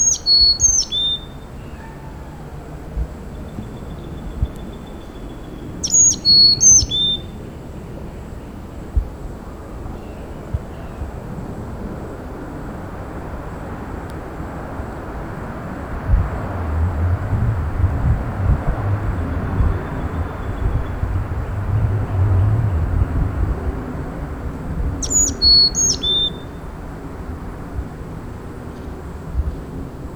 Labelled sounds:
Carolina Chickadee (Poecile carolinensis)
- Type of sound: song